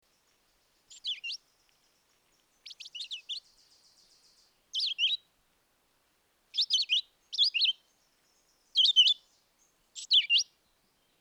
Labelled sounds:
Philadelphia Vireo (Vireo philadelphicus)
- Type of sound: song
- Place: Pipeline Mainline Road, Fort Nelson, British Columbia, Canada
- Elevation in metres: 300
- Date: 2014-06-01 15:00
- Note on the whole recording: song in response to playback from a bird perched fairly low in a dense stand of young aspen and alders